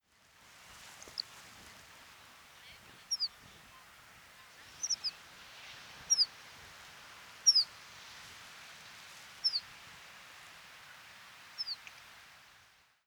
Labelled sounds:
Horned Lark (Eremophila alpestris)
- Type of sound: flight call
- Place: Arrondissement de Dax (near Tarnos), Landes, Nouvelle-Aquitaine, France
- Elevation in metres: 10
- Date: 2023-03-19 17:45
- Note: 1er cri isolé l'oiseau posé, puis envol et plusieurs cris de vol juste au-dessus de la tête. Contexte : Un individu erratique en stationnement sur ce site depuis deux jours